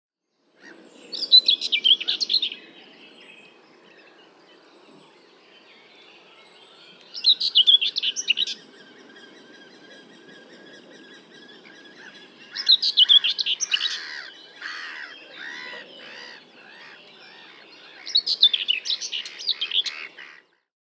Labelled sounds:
Common Whitethroat (Curruca communis)
- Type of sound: song
- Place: Fingringhoe Wick Nature Discovery Park, Essex, England, United Kingdom
- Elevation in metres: 20
- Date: 2022-05-06 09:30